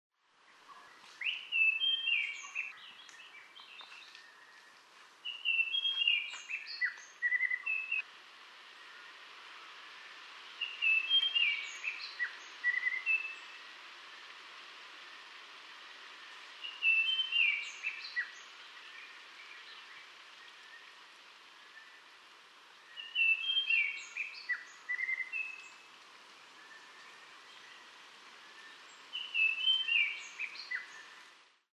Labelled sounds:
Orange Ground Thrush (Geokichla gurneyi)
- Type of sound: song
- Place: Xumeni Forest, Kwazulu-Natal, South Africa
- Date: 2014-10-29 10:00